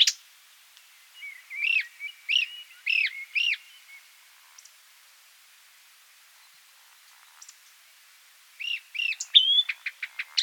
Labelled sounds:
Marsh Warbler (Acrocephalus palustris)
- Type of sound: song